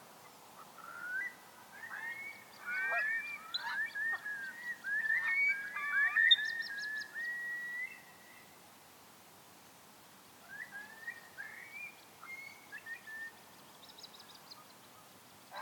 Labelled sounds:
Eurasian Curlew (Numenius arquata)
- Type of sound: call
- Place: De Zoom - Kalmthoutse Heide (near Essen), Antwerpen, Vlaanderen, Belgium
- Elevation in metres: 20
- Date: 2019-08-09 00:00